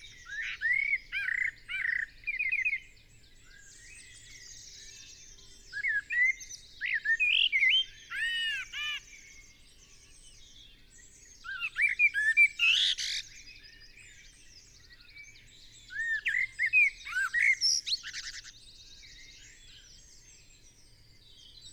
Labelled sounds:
Common Blackbird (Turdus merula)
- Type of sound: song